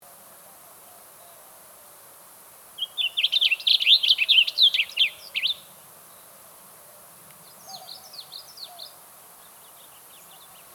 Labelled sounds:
Blue Grosbeak (Passerina caerulea)
- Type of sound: song
- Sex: male
- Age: adult
- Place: Cibola National Wildlife Refuge (near Cibola), La Paz County, Arizona, United States
- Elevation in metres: 70
- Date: 2023-05-13 07:00
- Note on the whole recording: About 10m away riparian restoration area with some large cottonwoods and mesquite understory